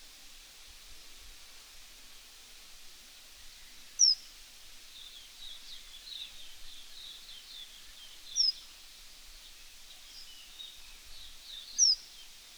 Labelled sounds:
Malachite Sunbird (Nectarinia famosa)
- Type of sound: call, song
- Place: Sphinx, above Monk's Cowl, Drakensberg, KwaZulu-Natal, South Africa
- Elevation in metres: 1700
- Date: 2015-11-23 09:30
- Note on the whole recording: A long-tailed male calling for long periods from his various favourite song perches, then building into relatively simple song